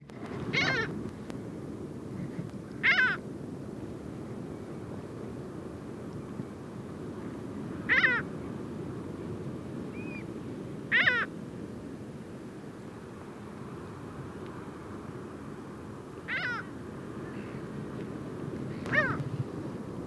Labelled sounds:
Mediterranean Gull (Ichthyaetus melanocephalus)
- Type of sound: call
- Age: adult
- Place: Crossscales, Wexford, County Wexford, Ireland
- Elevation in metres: 0
- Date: 2022-04-19 18:00